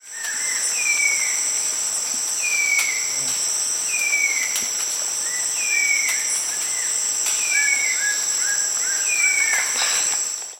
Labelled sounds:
Slaty-capped Shrike-Vireo (Vireolanius leucotis)
- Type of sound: song
- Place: Montsinéry, sentier du bagne des Annamites, French Guiana
- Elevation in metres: 20
- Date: 2019-08-09 09:30